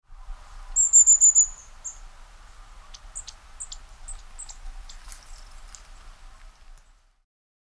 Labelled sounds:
Long-tailed Tit (Aegithalos caudatus)
- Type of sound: flight call
- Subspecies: caudatus
- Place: Mława, mławski, mazowieckie, Poland
- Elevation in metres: 140
- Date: 2018-11-21 09:00